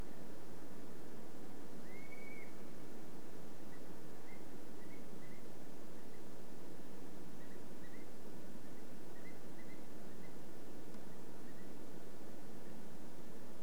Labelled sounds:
Eurasian Stone-curlew (Burhinus oedicnemus)
- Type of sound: nocturnal flight call
- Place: Beaumont-lès-Valence, Drôme, Auvergne-Rhône-Alpes, France
- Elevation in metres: 150
- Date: 2020-03-17 23:22